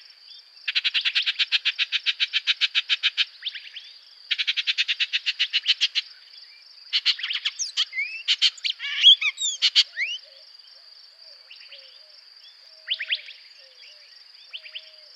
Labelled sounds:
Bullock's Oriole (Icterus bullockii)